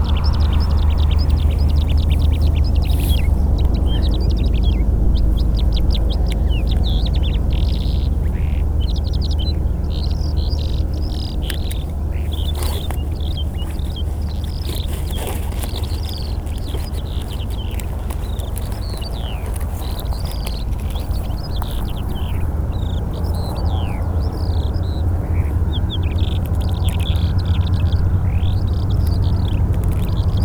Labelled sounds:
Calandra Lark (Melanocorypha calandra)
- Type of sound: song